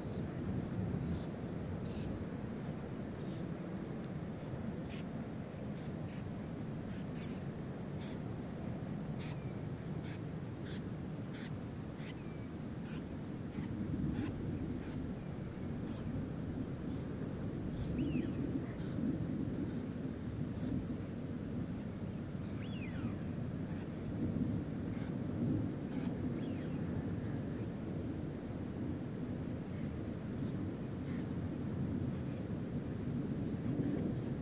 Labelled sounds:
Redwing (Turdus iliacus)
- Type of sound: nocturnal flight call